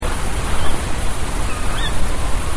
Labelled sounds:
Tawny Owl (Strix aluco)
- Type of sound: call
- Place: Kijfhoek, Meijendel, Zuid-Holland, Netherlands
- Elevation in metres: 0
- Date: 2009-07-16 22:30
- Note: distant. two indiv's I think